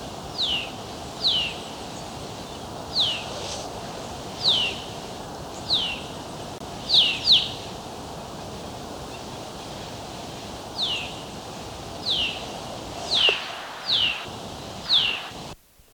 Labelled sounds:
Turquoise Jay (Cyanolyca turcosa)
- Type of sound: ? call